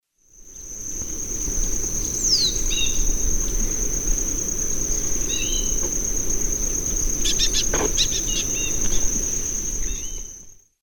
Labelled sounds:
Olivaceous Siskin (Spinus olivaceus)
- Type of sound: call, flight call
- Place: Napo: km 11.6 Narupa-Loreto road, Ecuador
- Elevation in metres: 1275